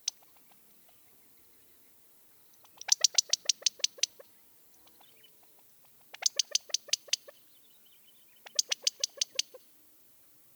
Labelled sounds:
California Quail (Callipepla californica)
- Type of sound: call